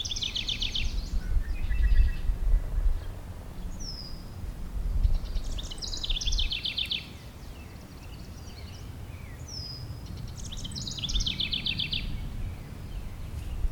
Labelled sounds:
House Wren (Troglodytes aedon)
- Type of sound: song